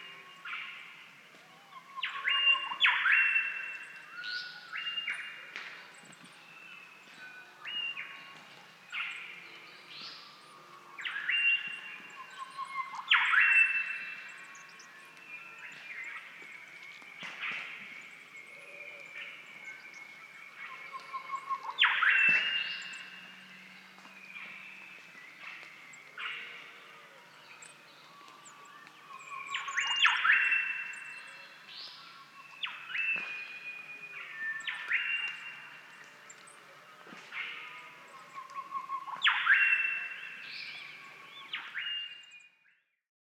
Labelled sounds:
Grey Shrikethrush (Colluricincla harmonica)
- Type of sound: song